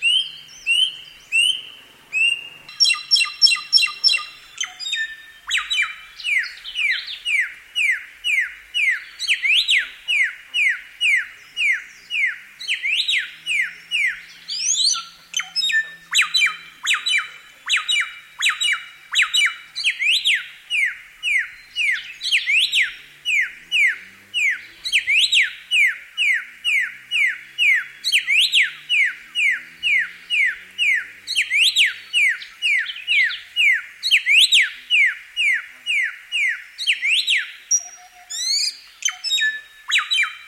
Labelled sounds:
Bare-throated Whistler (Pachycephala nudigula)
- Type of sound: song